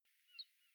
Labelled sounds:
Ortolan Bunting (Emberiza hortulana)
- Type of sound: call
- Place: Katwijk aan Zee, Katwijk, Zuid-Holland, Netherlands
- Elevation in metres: 10
- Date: 2017-08-26 07:56